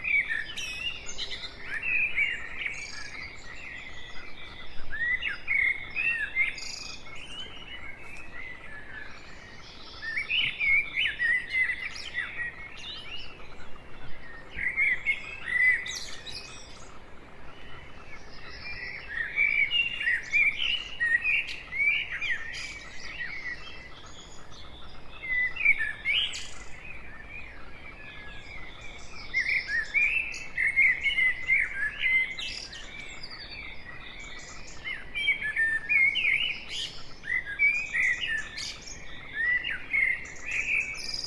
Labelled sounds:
Common Blackbird (Turdus merula)
- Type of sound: song